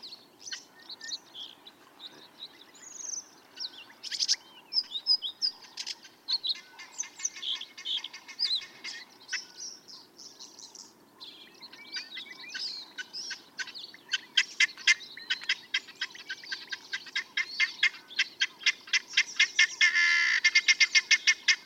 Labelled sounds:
Helmeted Guineafowl (Numida meleagris)
- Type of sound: call